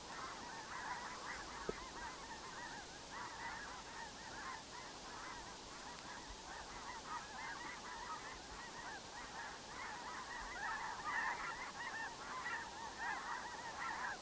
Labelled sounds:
Snow Goose (Anser caerulescens)
- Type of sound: call